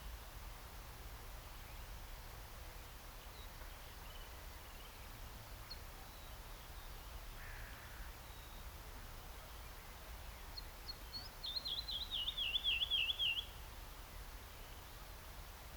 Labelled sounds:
Woodlark (Lullula arborea)
- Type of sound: song